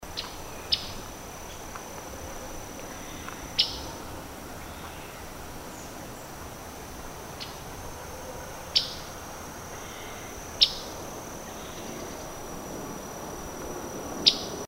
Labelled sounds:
Scarlet Tanager (Piranga olivacea)
- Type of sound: call
- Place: Foothills Parkway, Walland, Tennessee, United States
- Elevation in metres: 1200
- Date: 2011-09-28
- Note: One of several Feeding on berries in a Dogwood